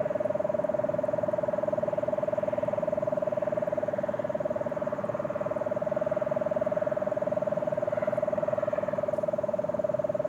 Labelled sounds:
Lesser Nighthawk (Chordeiles acutipennis)
- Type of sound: song